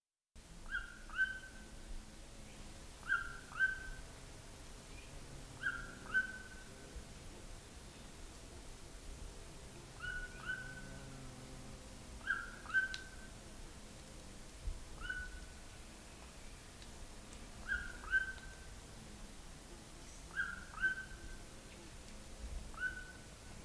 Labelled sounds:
White-throated Toucan (Ramphastos tucanus)
- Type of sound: song
- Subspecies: cuvieri
- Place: PNN Chiribiquete, Solano, Caquetá, Colombia
- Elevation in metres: 350
- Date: 2000-01-01